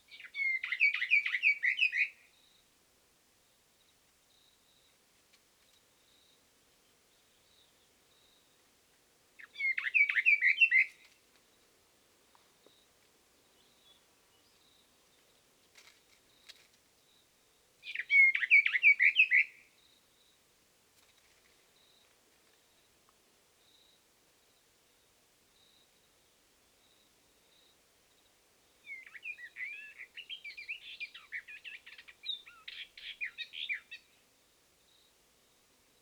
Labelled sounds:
Western Orphean Warbler (Curruca hortensis)
- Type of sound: song